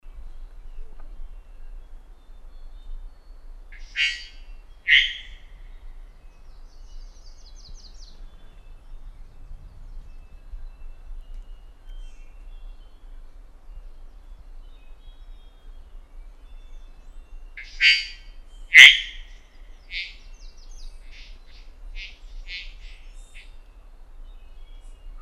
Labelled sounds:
Three-wattled Bellbird (Procnias tricarunculatus)
- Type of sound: song
- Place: Santa Elena Reserve, Guanacaste, Costa Rica
- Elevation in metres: 1700
- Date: 2013-05-28 14:55
- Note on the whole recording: male top of tree